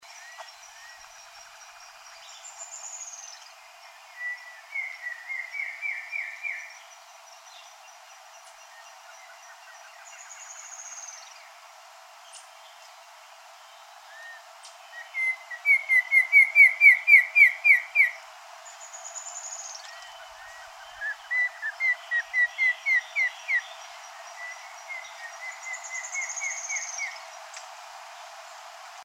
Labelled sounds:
Grey-headed Spinetail (Cranioleuca semicinerea)
- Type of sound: song
- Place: Chapada do Araripe (Ceara), Brazil
- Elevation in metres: 440
- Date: 2012-12-01 10:30